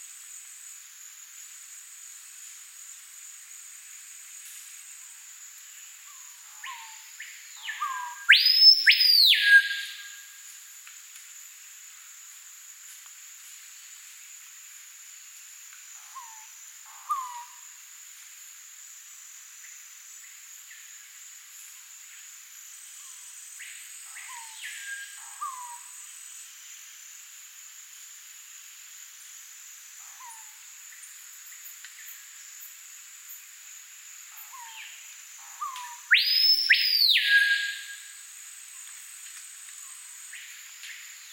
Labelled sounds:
Screaming Piha (Lipaugus vociferans)
- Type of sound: call